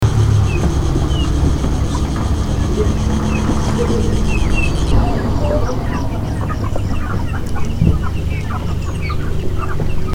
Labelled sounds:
Grey-headed Bullfinch (Pyrrhula erythaca)
- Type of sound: call
- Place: Bombdila Pass, India
- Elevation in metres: 2300
- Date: 2012-04-21 13:30